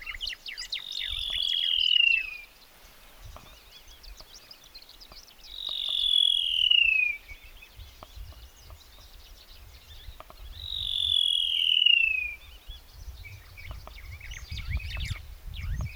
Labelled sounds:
African Rock Pipit (Anthus crenatus)
- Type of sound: song